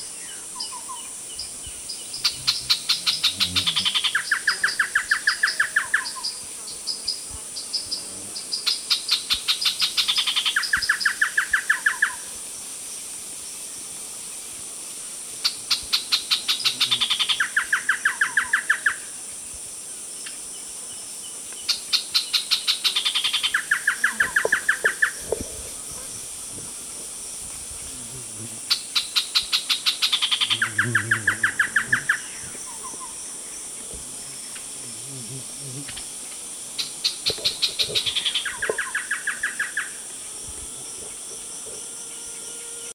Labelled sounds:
Chattering Gnatwren (Ramphocaenus sticturus)